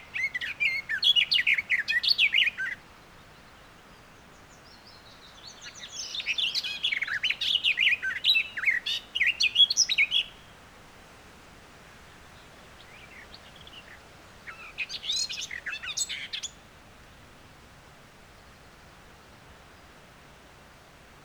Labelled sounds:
Garden Warbler (Sylvia borin)